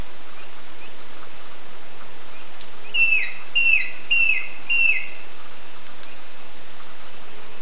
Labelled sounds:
Yellow-browed Woodpecker (Piculus aurulentus)
- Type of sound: song
- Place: Petrolândia, Santa Catarina, Brazil
- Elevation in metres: 460
- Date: 2010-10-23 13:13